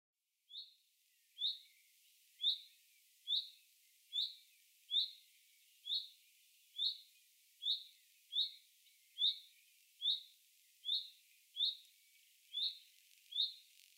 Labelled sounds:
Common Chaffinch (Fringilla coelebs)
- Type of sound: call
- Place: Fernelmont, Namur, Wallonie, Belgium
- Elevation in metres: 180
- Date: 2017-06-14 21:45